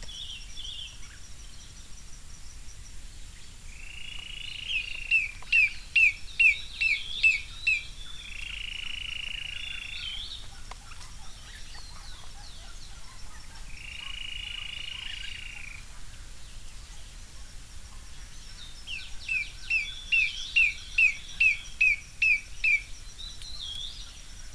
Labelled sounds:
Narrow-billed Antwren (Formicivora iheringi)
- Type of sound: song